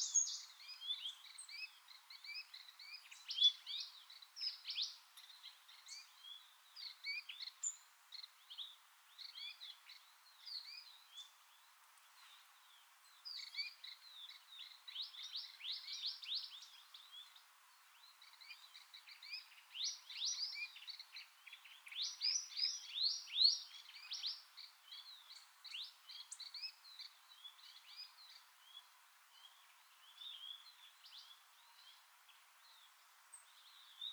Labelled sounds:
Long-tailed Minivet (Pericrocotus ethologus)
- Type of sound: song